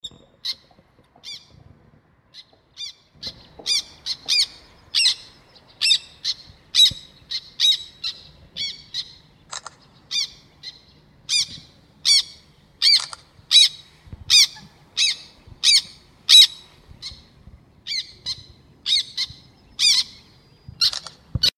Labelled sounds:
Black Tern (Chlidonias niger)
- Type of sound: alarm call, call, flight call
- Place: Gmina Pszczyna (near Wisła Wielka), pszczyński, śląskie, Poland
- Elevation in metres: 240
- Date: 2017-07-18 08:30
- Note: Habitat: Shallow lake covered with reeds